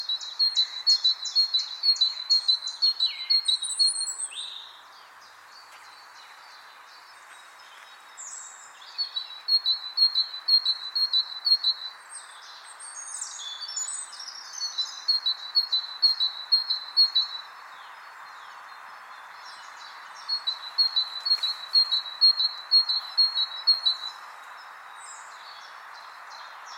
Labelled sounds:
Great Tit (Parus major)
- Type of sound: song
- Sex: male
- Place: Dommelplantsoen, Eindhoven, Noord-Brabant, Netherlands
- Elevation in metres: 20
- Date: 2020-03-14 10:38